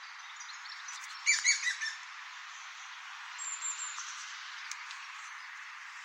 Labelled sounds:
European Green Woodpecker (Picus viridis)
- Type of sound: call
- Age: adult
- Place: Ludwigsburg (near Schwieberdingen), Stuttgart, Baden-Württemberg, Germany
- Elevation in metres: 280
- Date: 2021-07-12 15:30